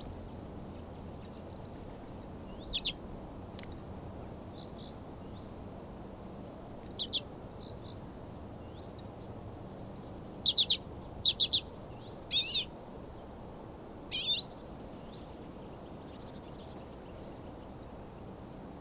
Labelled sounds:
Common Redpoll (Acanthis flammea)
- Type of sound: call